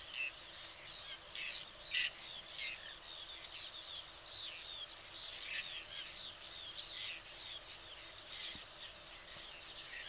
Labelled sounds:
Yellow-crowned Bishop (Euplectes afer)